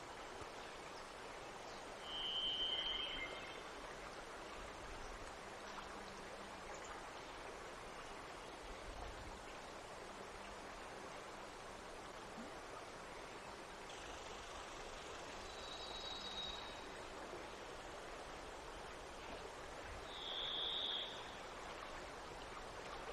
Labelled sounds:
Varied Thrush (Ixoreus naevius)
- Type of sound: song